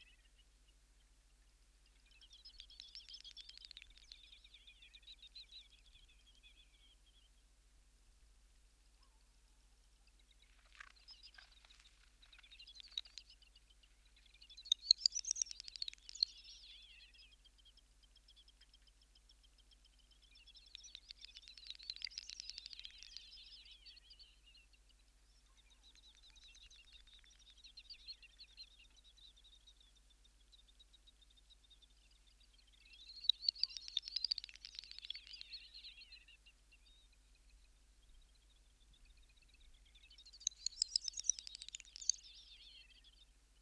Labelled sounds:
Great Snipe (Gallinago media)